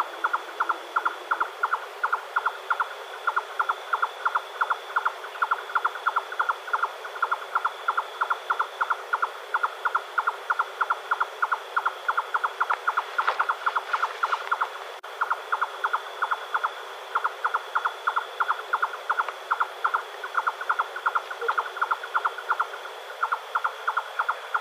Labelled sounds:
Red-necked Nightjar (Caprimulgus ruficollis)
- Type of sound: song